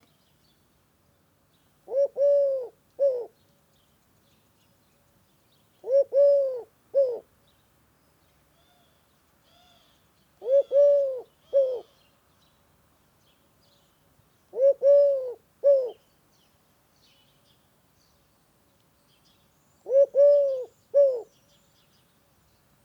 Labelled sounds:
Eurasian Collared Dove (Streptopelia decaocto)
- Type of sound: song
- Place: Newcastle upon Tyne, Tyne and Wear, England, United Kingdom
- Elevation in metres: 50
- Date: 1985-01-06 10:00
- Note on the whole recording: bird singing from nest; very close, mic placed at 20cm